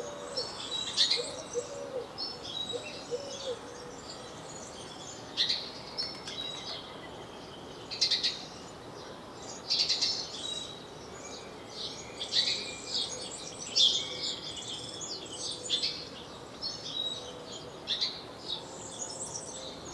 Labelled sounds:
House Sparrow (Passer domesticus)
- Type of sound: call